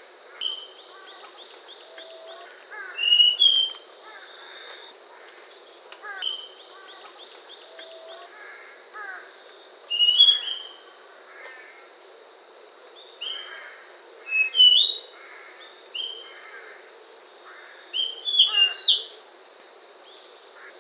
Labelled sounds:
Ryukyu Flycatcher (Ficedula owstoni)
- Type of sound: song